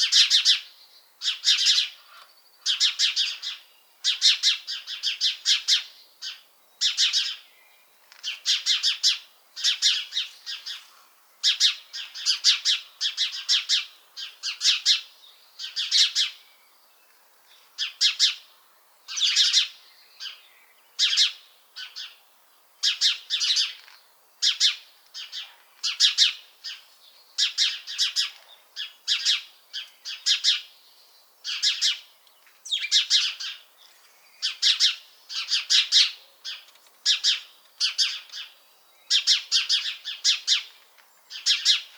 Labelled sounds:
House Sparrow (Passer domesticus)
- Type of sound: song